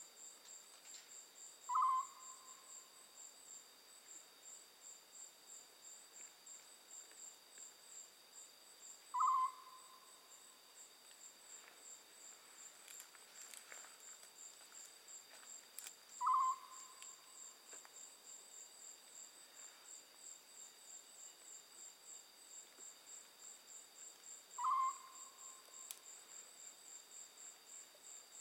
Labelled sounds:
African Scops Owl (Otus senegalensis)
- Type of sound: call
- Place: West Gonja, Northern Region, Ghana
- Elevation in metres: 240
- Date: 2023-01-07 17:30